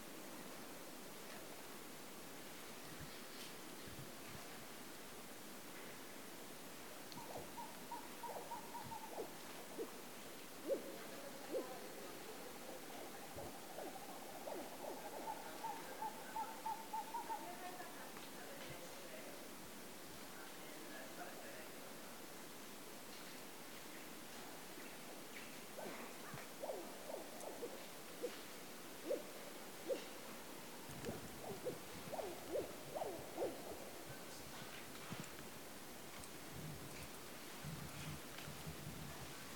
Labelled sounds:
Mottled Owl (Strix virgata)
- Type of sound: song